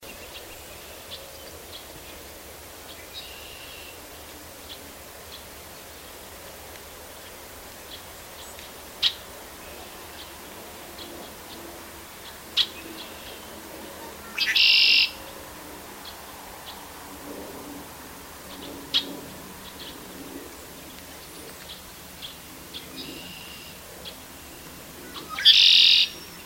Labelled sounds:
Red-winged Blackbird (Agelaius phoeniceus)
- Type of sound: call, song
- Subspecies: phoeniceus
- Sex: male
- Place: Croton Point Park, Croton-on-Hudson, Westchester County, New York, United States
- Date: 2015-03-29 18:25
- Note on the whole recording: A particularly close male singing in a tree with several others in background. Huge numbers of migrants seen today, mostly frequenting the reeds in the marsh, but many also in trees